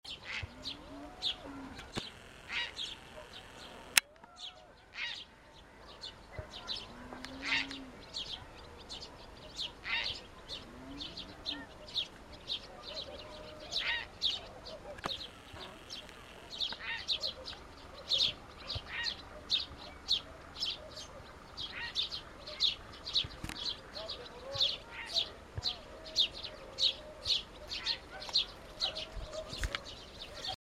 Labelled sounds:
Grey Heron (Ardea cinerea)
- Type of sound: flight call
- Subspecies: cinerea
- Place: Toky, Pidvolochys'kyi district, Ternopil's'ka oblast, Ukraine
- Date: 2013-08-10